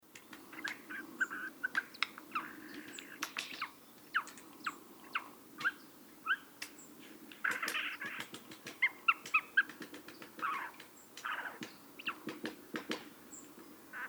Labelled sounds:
Eurasian Jay (Garrulus glandarius)
- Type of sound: imitation, song, mimicry/imitation, small talk
- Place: Helgøya, Ringsaker, Hedmark, Norway
- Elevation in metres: 280
- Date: 2022-03-15 10:04